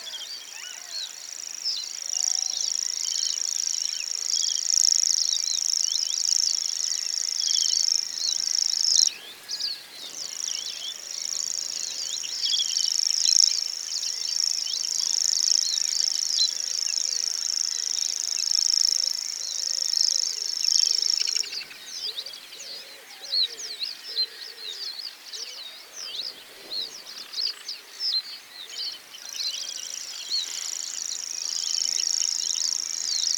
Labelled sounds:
Common Grasshopper Warbler (Locustella naevia)
- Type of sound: song
- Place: Graignes-Mesnil-Angot, Manche, Normandie, France
- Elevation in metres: 0
- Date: 2018-04-28 06:29